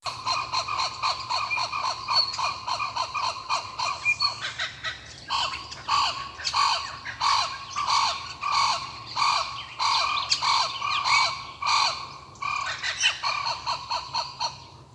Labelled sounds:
Blue-winged Kookaburra (Dacelo leachii)
- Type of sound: call, duet
- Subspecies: cervina
- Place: Holmes, Darwin Municipality, Northern Territory, Australia
- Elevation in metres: 10
- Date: 2021-07-11 08:26